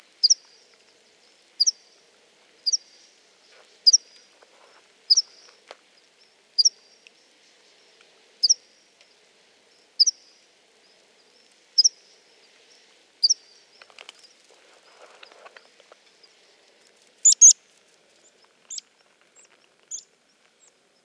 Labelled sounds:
Meadow Pipit (Anthus pratensis)
- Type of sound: call
- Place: Ortenaukreis (near Sasbachwalden), Freiburg, Baden-Württemberg, Germany
- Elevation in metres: 1200
- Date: 2020-07-15 08:00